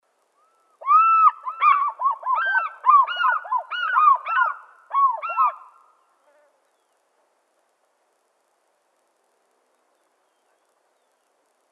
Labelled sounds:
African Fish Eagle (Haliaeetus vocifer)
- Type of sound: duet
- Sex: female, male
- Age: adult
- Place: Goinha, Muanza, Sofala Province, Mozambique
- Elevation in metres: 20
- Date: 1964-12-17 09:00